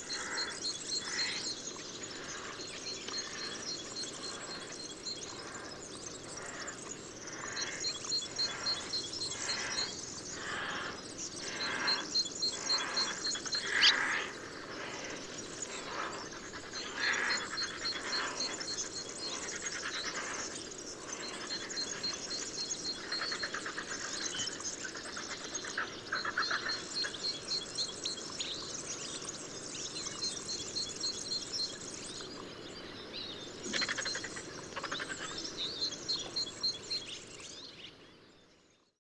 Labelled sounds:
Griffon Vulture (Gyps fulvus)
- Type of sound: call